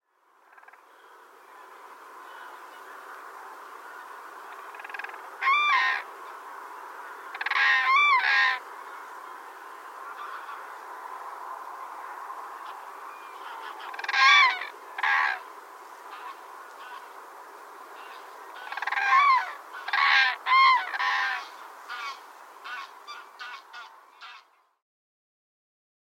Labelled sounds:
Common Crane (Grus grus)
- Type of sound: call, flight call
- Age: adult
- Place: Angarnsjöängen, Vallentuna Municipality, Stockholms län, Sweden
- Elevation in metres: 10
- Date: 2021-09-05 08:00
- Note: Small group of adult birds flying by